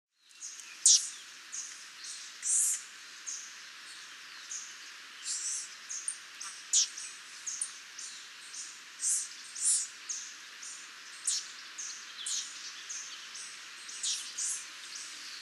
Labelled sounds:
Silver-throated Tanager (Tangara icterocephala)
- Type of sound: call
- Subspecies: frantzii
- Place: Finca Lerida, Panama
- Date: 2015-03-04 10:00